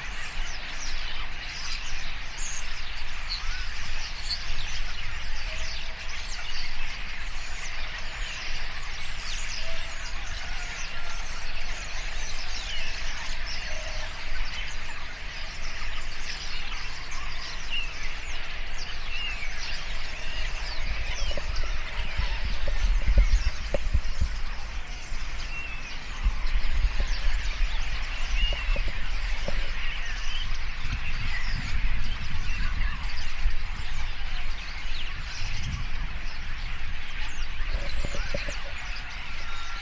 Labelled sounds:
Common Starling (Sturnus vulgaris)
- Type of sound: call